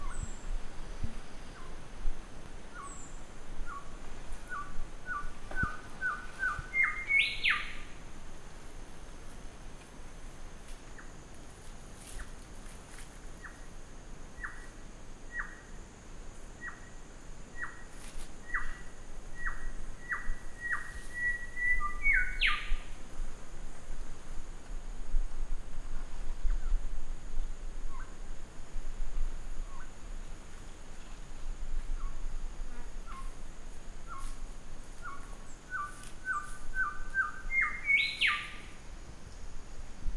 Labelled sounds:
Black-chinned Whistler (Pachycephala mentalis)
- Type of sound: song
- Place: Kali Batu Putih, Halmahera, Indonesia
- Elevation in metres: 90
- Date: 2013-10-13 10:00